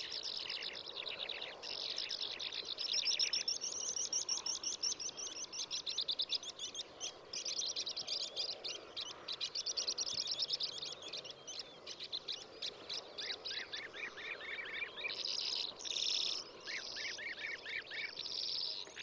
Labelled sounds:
Calandra Lark (Melanocorypha calandra)